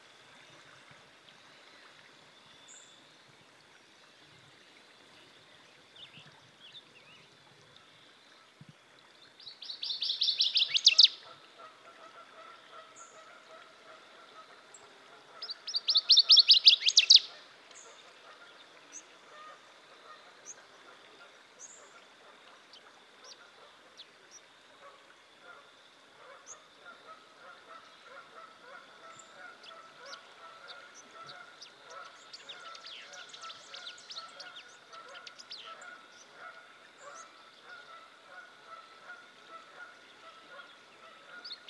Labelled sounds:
Northern Waterthrush (Parkesia noveboracensis)